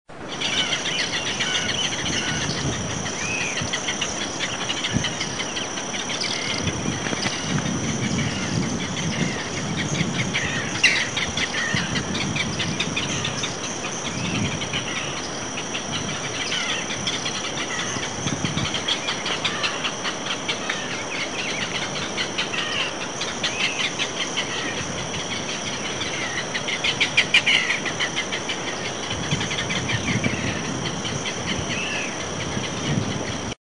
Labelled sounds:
Mangrove Rail (Rallus longirostris)
- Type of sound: call, song
- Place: Praia do Gamela, Sirinhaém, Pernambuco, Brazil
- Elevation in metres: 0
- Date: 2004-06-25 07:30
- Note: mangrove/restinga vegetation